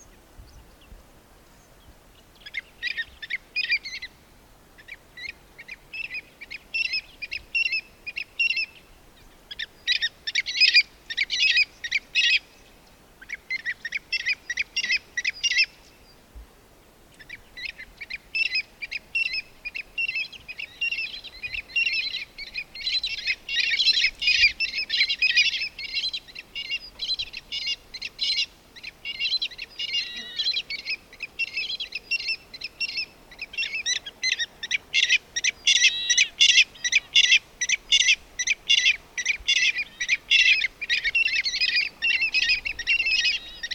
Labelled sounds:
Orange River Francolin (Scleroptila gutturalis)
- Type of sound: call